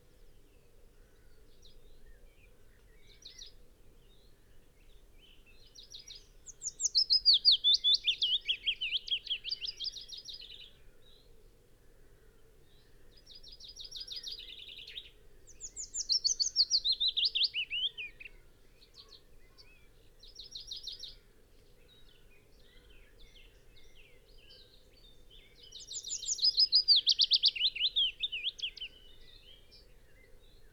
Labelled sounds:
Willow Warbler (Phylloscopus trochilus)
- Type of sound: song